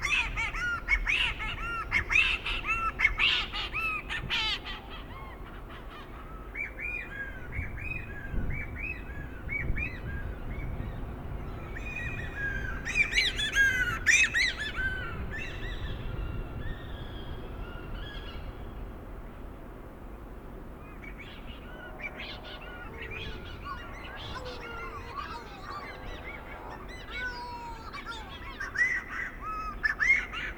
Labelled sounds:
Boyd's Shearwater (Puffinus boydi)